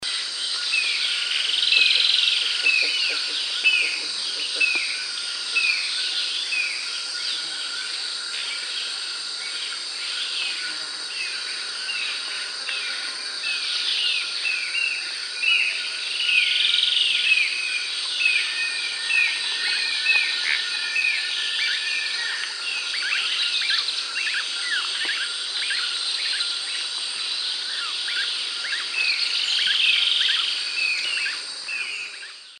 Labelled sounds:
Rufous-tailed Xenops (Microxenops milleri)
- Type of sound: song
- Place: Borba, Amazonas, Brazil
- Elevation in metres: 30
- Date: 2004-08-14 16:50